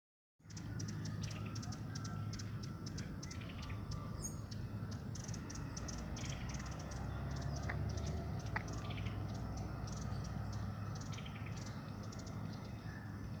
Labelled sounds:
Cinnamon Hummingbird (Amazilia rutila)
- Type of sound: call
- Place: Res. Santa Monica (Bulevar), San Pedro Sula, Departamento de Cortés, Honduras
- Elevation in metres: 80
- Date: 2017-12-12 05:30